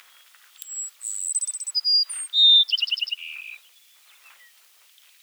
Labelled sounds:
Cassin's Sparrow (Peucaea cassinii)
- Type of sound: song
- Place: JE Canyon Ranch, Las Animas County, Colorado, United States
- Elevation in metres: 1600
- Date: 2015-05-14 06:39
- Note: This song is given by the same bird as in XC318290. The song in this cut was given by the bird when perched. In flight, the bird gave the song in XC318290. The bird alternated perfectly between the two songs and behaviors: XC318290 while in flight, then XC318291 while perched, then repeat the cycle. Thus, this individual, at least, had a flight song distinct from its perched song